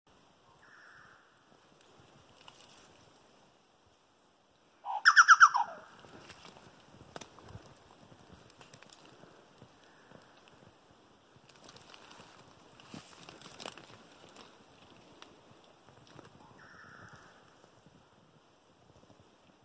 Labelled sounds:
Chucao Tapaculo (Scelorchilus rubecula)
- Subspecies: rubecula
- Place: Lago Chapo, Chile
- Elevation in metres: 260
- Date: 2020-03-27 12:49